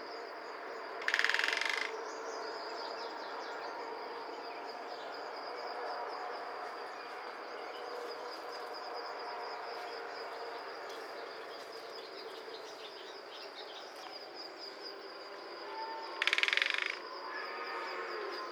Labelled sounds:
Sind Woodpecker (Dendrocopos assimilis)
- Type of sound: drumming